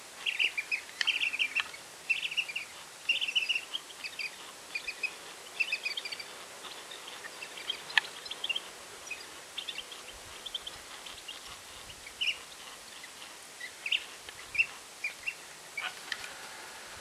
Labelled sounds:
Egyptian Vulture (Neophron percnopterus)
- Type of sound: call
- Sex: female, male
- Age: adult
- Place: Algodres, Figueira de Castelo Rodrigo, Guarda, Portugal
- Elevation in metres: 440
- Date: 2010-03-18 10:00
- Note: Two adults copulating. High-pass 1000hz Noise-reduction -5db Normalized -3db